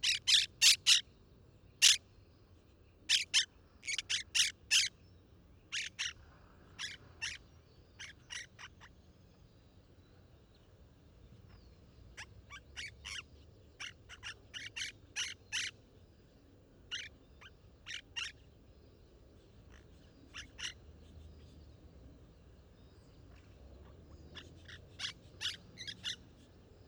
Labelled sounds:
Monk Parakeet (Myiopsitta monachus)
- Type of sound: call